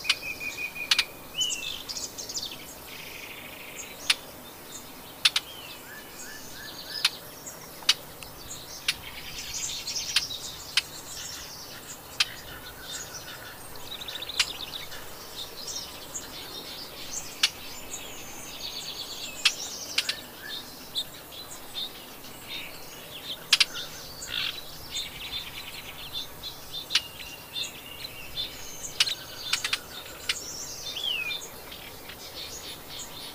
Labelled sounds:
Hooded Oriole (Icterus cucullatus)
- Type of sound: call